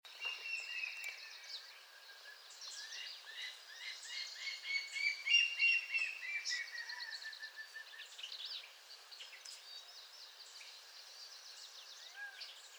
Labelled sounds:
Common Black Hawk (Buteogallus anthracinus)
- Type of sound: call
- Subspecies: anthracinus
- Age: adult
- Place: Lower Eagle Creek, Greenlee County, Arizona, United States
- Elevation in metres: 1100
- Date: 2020-05-29 06:28
- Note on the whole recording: not seen; apparently perched in large cottonwood trees; interval shortened at 0:37